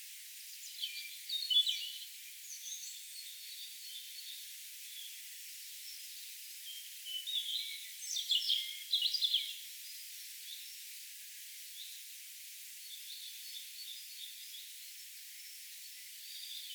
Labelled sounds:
European Robin (Erithacus rubecula)
- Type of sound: song